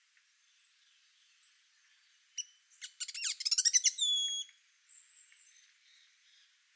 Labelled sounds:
Jamaican Becard (Pachyramphus niger)
- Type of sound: song
- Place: Ecclesdown Rd, Jamaica
- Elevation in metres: 300
- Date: 2016-03-09 14:30